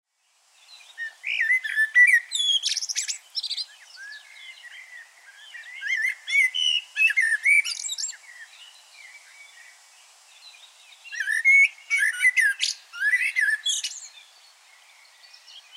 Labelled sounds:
Common Blackbird (Turdus merula)
- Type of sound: song
- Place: Lümanda vald, Saaremaa, Estonia
- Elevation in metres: 0
- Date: 2017-06-20 03:01